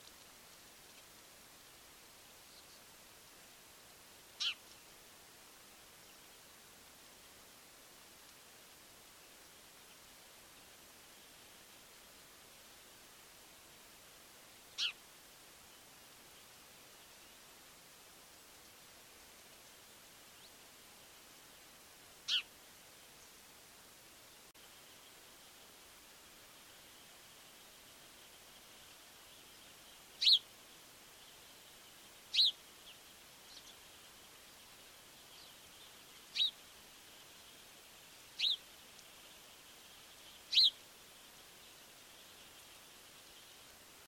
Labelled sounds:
House Sparrow (Passer domesticus)
- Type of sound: call